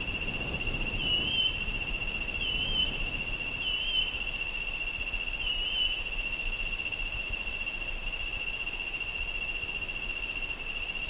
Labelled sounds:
Speckled Mourner (Laniocera rufescens)
- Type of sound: song
- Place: PN Saslaya, El Molejón, Labú, Nicaragua
- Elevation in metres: 400
- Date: 2015-04-17 09:30
- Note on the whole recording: Primary forest, heard at middle canopy level. The bird was seen a week later almost in the same spot